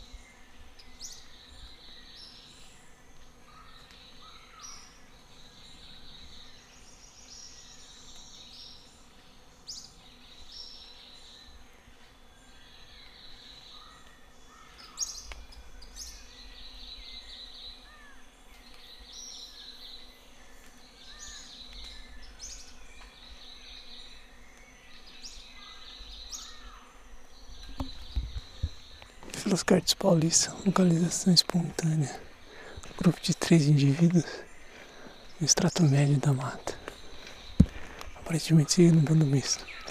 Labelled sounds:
Sao Paulo Tyrannulet (Phylloscartes paulista)